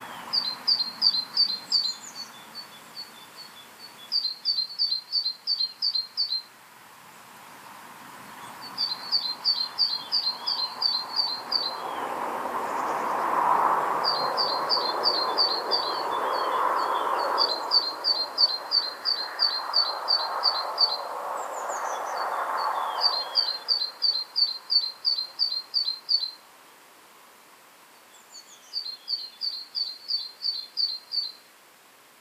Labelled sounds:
Great Tit (Parus major)
- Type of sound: song, ?
- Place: Neuburg-Schrobenhausen (near Neuburg), Oberbayern, Bayern, Germany
- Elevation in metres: 380
- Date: 2015-03-22 10:00